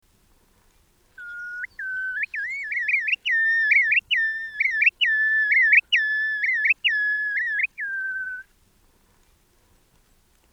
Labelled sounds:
Bristle-thighed Curlew (Numenius tahitiensis)
- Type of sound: song
- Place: Coffee Dome, Kougarok Road, Nome Census Area, Alaska, United States
- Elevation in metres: 170
- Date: 2013-06-04 10:00
- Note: natural vocalization; song in flight from a bird holding a territory in fairly dry tundra with large tussocks, on a rounded hill